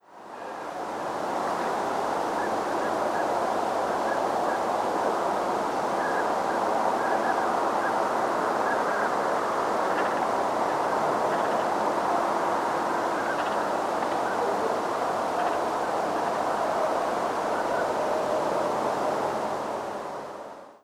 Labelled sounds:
Northern Pintail (Anas acuta)
- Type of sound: nocturnal flight call
- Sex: female, male
- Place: Tartu, Tartu City, Tartu maakond, Estonia
- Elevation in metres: 70
- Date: 2022-04-11 22:30